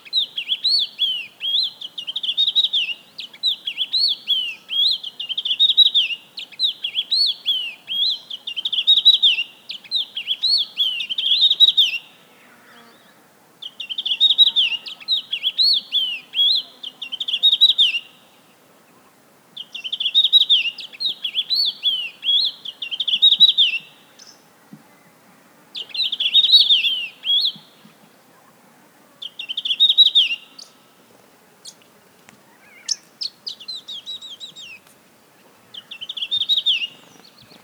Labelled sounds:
Red-capped Crombec (Sylvietta ruficapilla)
- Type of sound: song